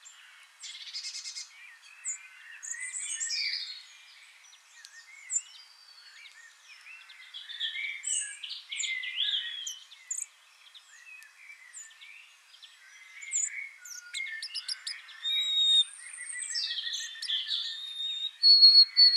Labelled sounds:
White-throated Sparrow (Zonotrichia albicollis)
- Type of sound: song